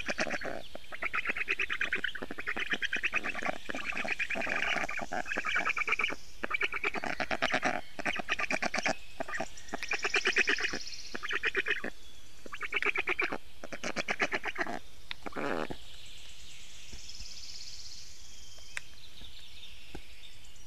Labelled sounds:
Black Stork (Ciconia nigra)